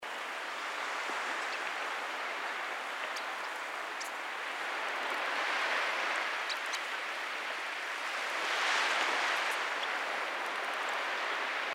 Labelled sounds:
Sanderling (Calidris alba)
- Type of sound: flight call
- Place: Constance Beach, Cameron Parish, Louisiana, United States
- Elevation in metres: 0
- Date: 2015-04-20 10:00